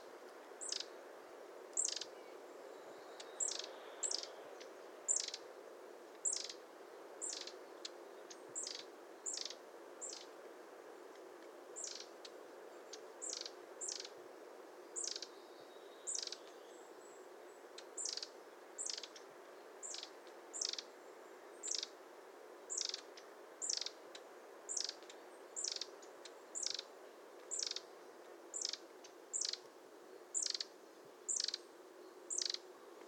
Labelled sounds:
Long-tailed Tit (Aegithalos caudatus)
- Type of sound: call
- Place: Ireland (near Buttevant), Cork, County Cork, Ireland
- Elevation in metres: 90
- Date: 2021-06-19 08:30